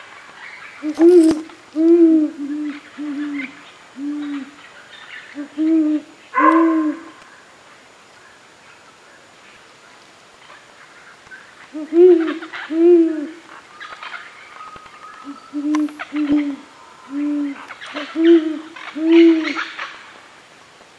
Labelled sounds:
Great Horned Owl (Bubo virginianus)
- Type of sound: song
- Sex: female, male
- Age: adult
- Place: Goiânia, Goiás, Fazenda Lageado, Brazil
- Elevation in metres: 900
- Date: 2021-07-05 6:51